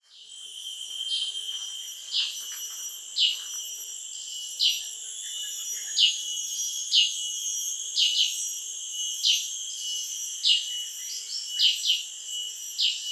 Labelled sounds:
Black-headed Bulbul (Brachypodius melanocephalos)
- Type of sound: call
- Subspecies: melanocephalos
- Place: Sungai Melayu (near Danga Bay), Johor, Malaysia
- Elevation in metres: 0
- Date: 2024-03-23 10:30